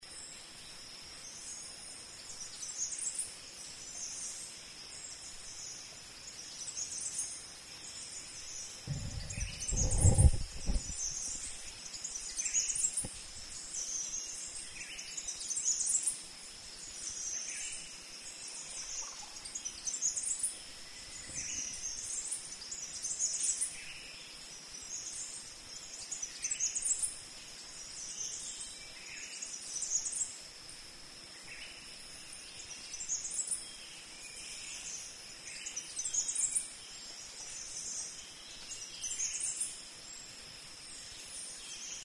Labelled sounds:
White-lored Warbler (Myiothlypis conspicillata)
- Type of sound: song
- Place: El Campano, above Minca, Santa Marta Mountains, Colombia
- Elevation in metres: 1350
- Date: 2013-06-23 05:30
- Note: 2 individuals forraging in the canopy early morning